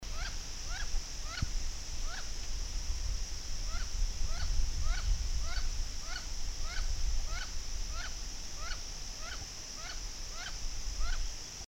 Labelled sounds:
Wood Duck (Aix sponsa)
- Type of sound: alarm call
- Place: Michigan, Metro Beach Metropark, United States
- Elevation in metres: 180
- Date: 2016-08-07 09:00
- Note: Wood Duck in distress Equipment: Olympus WS-822 digital recorder with Audio-technica ATR 6550 shotgun